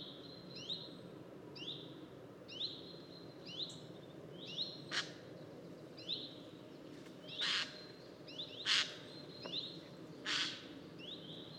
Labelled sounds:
Eurasian Jay (Garrulus glandarius)